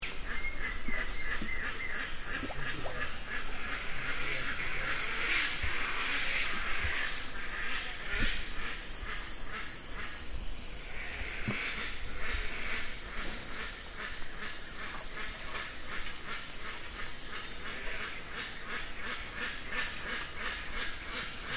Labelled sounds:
White-thighed Hornbill (Bycanistes albotibialis)
- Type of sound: song
- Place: Lobeke National park, Gran Savanna camp, Cameroon
- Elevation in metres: 400
- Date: 2019-03-14 17:00
- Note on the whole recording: Same group as XC492354. But three minutes later